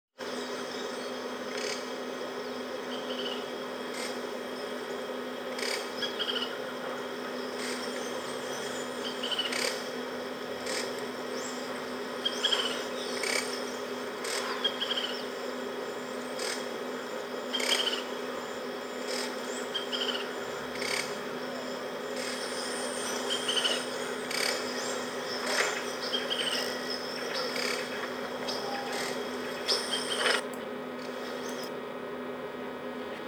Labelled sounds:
Dark-breasted Spinetail (Synallaxis albigularis)
- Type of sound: song
- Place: Cruzeiro do Sul, Acre, Brazil
- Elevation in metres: 160
- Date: 2016-09-02 09:19
- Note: Sound recorded in a "várzea" area on the right bank of the Juruá river, just after the bridge of integration (ponte da integração) in the city of Cruzeiro do Sul, Acre